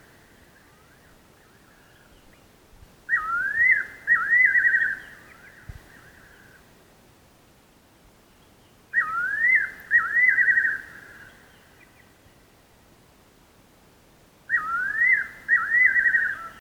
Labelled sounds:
Fiery-necked Nightjar (Caprimulgus pectoralis)
- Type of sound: song